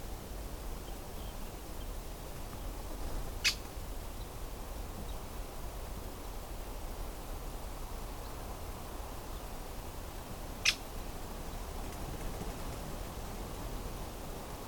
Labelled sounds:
Great Spotted Woodpecker (Dendrocopos major)
- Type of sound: call
- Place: Ireland (near Ardanary), Wicklow, County Wicklow, Ireland
- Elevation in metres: 10
- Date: 2021-06-23 20:00
- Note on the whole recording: A very close individual calling, "muttering" to itself and pecking the recording device